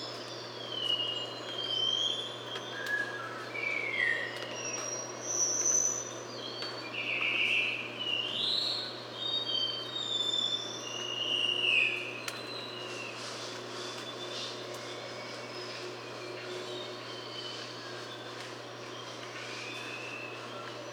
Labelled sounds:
Taiwan Whistling Thrush (Myophonus insularis)
- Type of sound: song